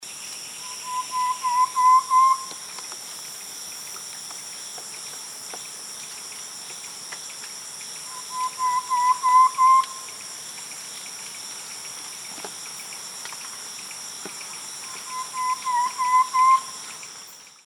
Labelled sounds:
Thrush-like Antpitta (Myrmothera campanisona)
- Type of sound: Song
- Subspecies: subcanescens
- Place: Parque Nacional da Amazônia, Brazil
- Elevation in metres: 50
- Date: 2000-11-22 09:52